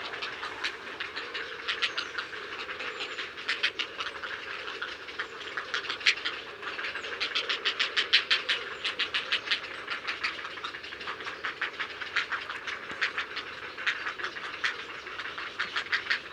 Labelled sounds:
Grey Heron (Ardea cinerea)
- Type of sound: call